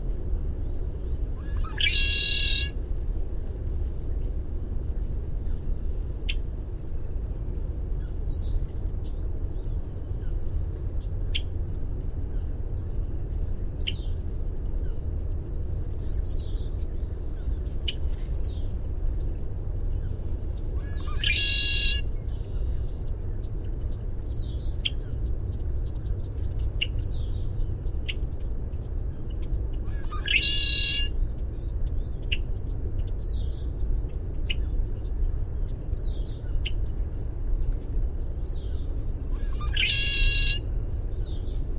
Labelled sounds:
Red-winged Blackbird (Agelaius phoeniceus)